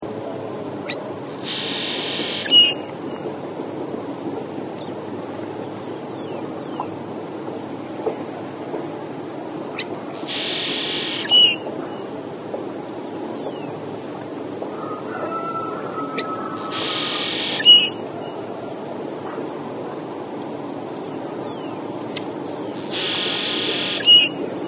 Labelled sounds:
Mourning Sierra Finch (Rhopospina fruticeti)
- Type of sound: song
- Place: San Pedro de Atacama, Chile
- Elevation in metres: 2500
- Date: 1997-11-23 7:45
- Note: LNS #87800